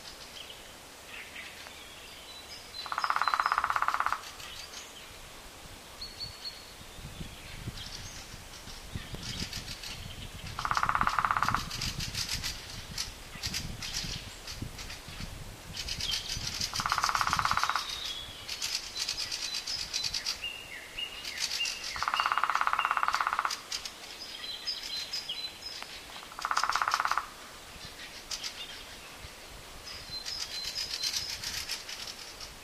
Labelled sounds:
Lesser Spotted Woodpecker (Dryobates minor)
- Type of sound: drumming